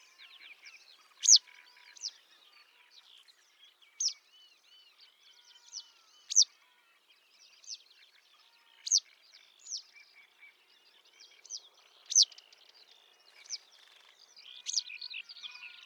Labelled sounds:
Citrine Wagtail (Motacilla citreola)
- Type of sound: call, flight call
- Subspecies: citreola
- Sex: female
- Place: Khar Us Nur, Khovd, Mongolia
- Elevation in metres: 1200
- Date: 2005-06-10 08:00
- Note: Normalised, 12dB HP filter at 1kHz. Female perched and in flight, on breeding grounds in wet meadow at lake edge